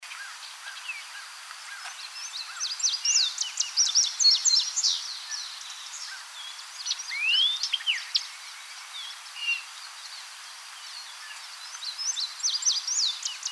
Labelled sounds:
Indigo Bunting (Passerina cyanea)
- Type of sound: song
- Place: Devils Elbow, Trigg County, Kentucky, United States
- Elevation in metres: 110
- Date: 2018-06-13 11:00